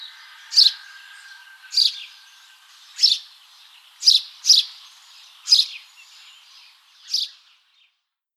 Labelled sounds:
House Sparrow (Passer domesticus)
- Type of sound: call
- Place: Monasteiro Lluc, Serra Tramuntana, Spain
- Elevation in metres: 480
- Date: 2017-03-11 08:00